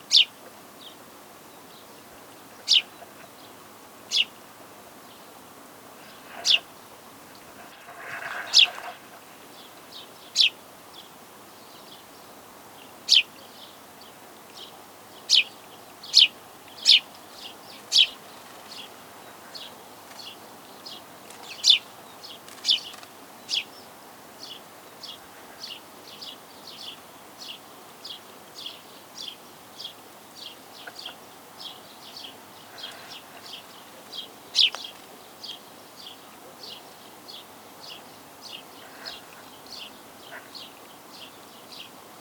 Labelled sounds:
House Sparrow (Passer domesticus)
- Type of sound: call